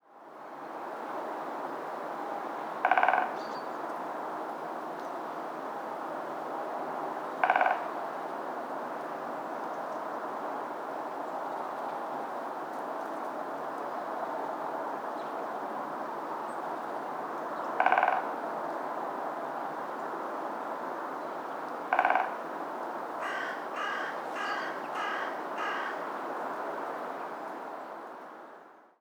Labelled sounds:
Great Spotted Woodpecker (Dendrocopos major)
- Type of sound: drumming
- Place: Gemeinde Schlins (near Schlins), Feldkirch, Vorarlberg, Austria
- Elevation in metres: 550
- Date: 2022-12-20 10:00